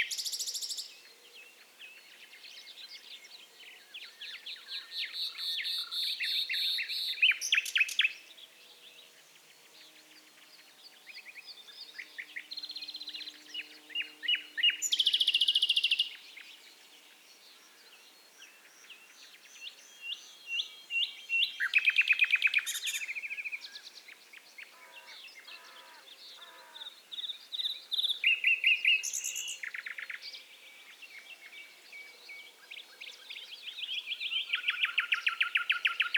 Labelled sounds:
Common Nightingale (Luscinia megarhynchos)
- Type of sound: song